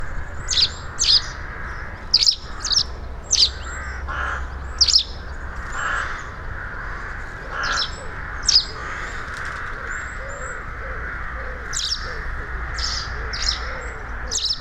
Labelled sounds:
White Wagtail (Motacilla alba)
- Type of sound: call
- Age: adult, juvenile
- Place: Ireland (near Mallow), Cork, County Cork, Ireland
- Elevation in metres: 60
- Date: 2021-08-31 13:00